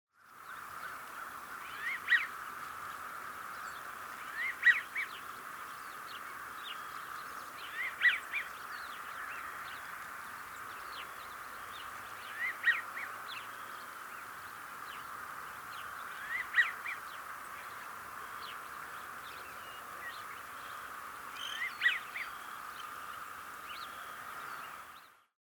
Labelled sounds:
American Wigeon (Mareca americana)
- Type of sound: call
- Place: Tijuana Slough NWR, trail from south end of 5th street, Imperial Beach, California, United States
- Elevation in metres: 0
- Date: 2012-03-03 10:15